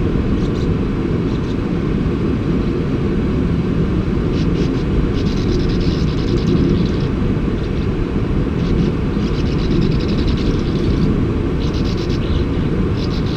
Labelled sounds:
Sand Martin (Riparia riparia)